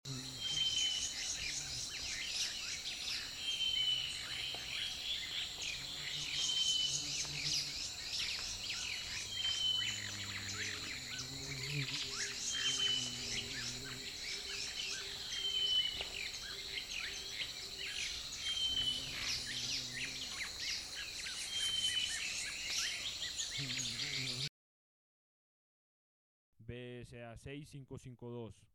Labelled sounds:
Tawny-crowned Greenlet (Tunchiornis ochraceiceps)